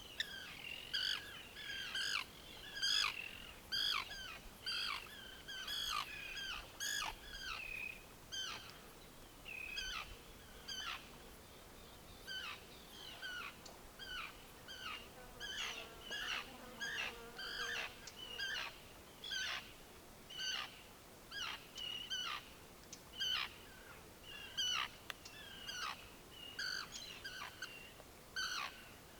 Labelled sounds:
Common Tern (Sterna hirundo)